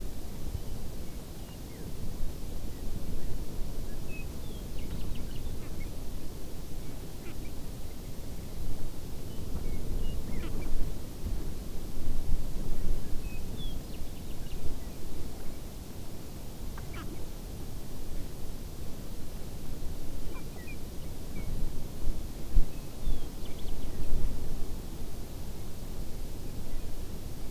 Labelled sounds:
Sharp-tailed Grouse (Tympanuchus phasianellus)
- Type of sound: call, song
- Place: Whitlash, Liberty County, Montana, United States
- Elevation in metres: 1200
- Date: 2017-04-07 08:13